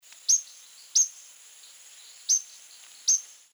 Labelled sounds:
Spotted Tody-Flycatcher (Todirostrum maculatum)
- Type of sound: call
- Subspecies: diversum
- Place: Careiro da Várzea, AM. Road from ferry, Brazil
- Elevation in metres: 19
- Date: 1998-12-23 08:38
- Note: Secondary growth in village